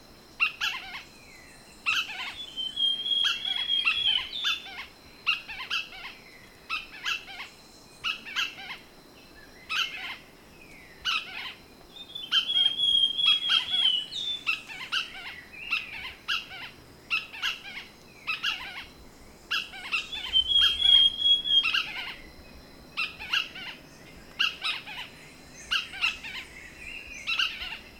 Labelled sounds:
Ruddy Spinetail (Synallaxis rutilans)
- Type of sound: song